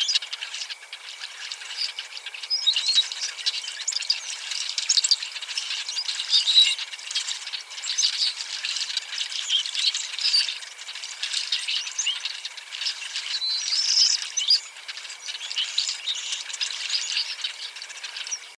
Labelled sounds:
Brewer's Blackbird (Euphagus cyanocephalus)